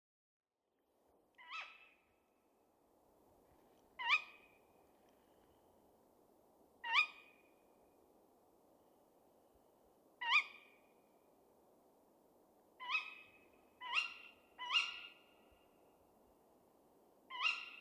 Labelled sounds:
Tawny Owl (Strix aluco)
- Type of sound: call
- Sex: female
- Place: Høsbjør, Ringsaker, County of Hedmark, Norway
- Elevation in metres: 150
- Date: 2016-12-29 23:00